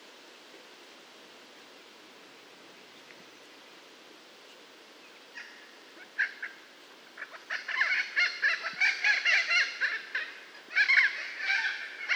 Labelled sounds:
Thick-billed Parrot (Rhynchopsitta pachyrhyncha)
- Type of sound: call